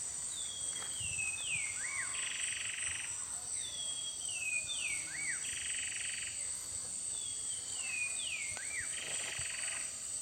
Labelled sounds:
Coraya Wren (Pheugopedius coraya)
- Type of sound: song
- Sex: male
- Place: Saul, Arrondissement of St.-Laurent-du-Maroni, French Guiana
- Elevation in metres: 130
- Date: 2022-11-18 16:00